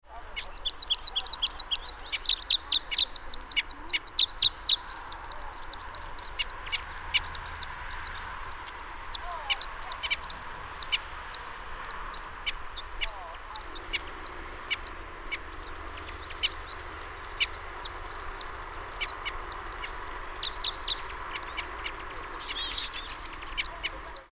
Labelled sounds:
Red Crossbill (Loxia curvirostra)
- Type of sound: call, song
- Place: Gmina Kościelisko (near Kościelisko), tatrzański, małopolskie, Poland
- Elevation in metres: 950
- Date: 2015-11-12 08:20